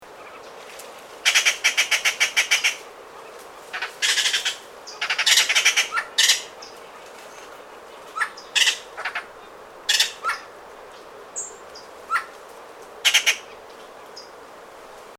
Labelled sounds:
Yucatan Jay (Cyanocorax yucatanicus)
- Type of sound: call
- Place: Quintana Roo, Mexico
- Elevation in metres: 10
- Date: 2012-12-24 08:00
- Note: Large group of birds feeding at an antswarm